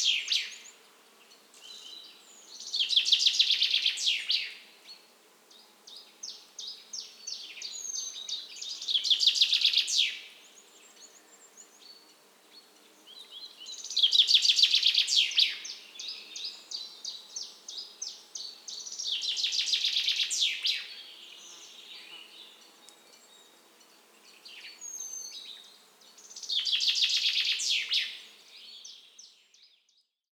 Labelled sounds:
Common Chaffinch (Fringilla coelebs)
- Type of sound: song